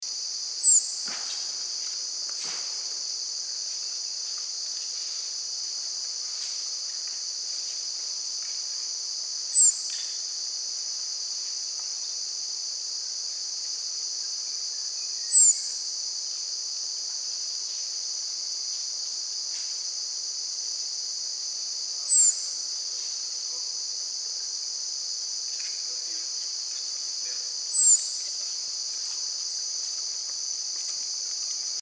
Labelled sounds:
Halmahera Flowerpecker (Dicaeum schistaceiceps)
- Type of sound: call
- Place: Nickel Mine Road, Mt Limber, Weda Tengah, Kabupaten Halmahera Tengah, Maluku Utara, Indonesia
- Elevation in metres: 1000
- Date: 2017-08-17 06:40